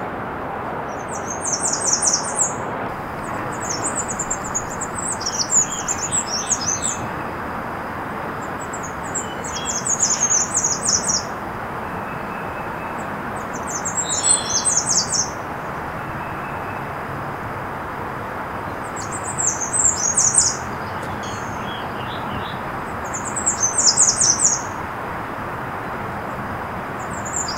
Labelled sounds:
Cape May Warbler (Setophaga tigrina)
- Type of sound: song